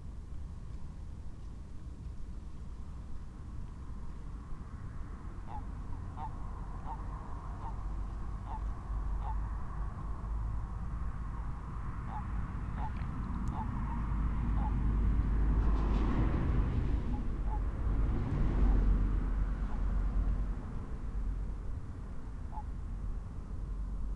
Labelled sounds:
Common Toad (Bufo bufo)
- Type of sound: advertisement call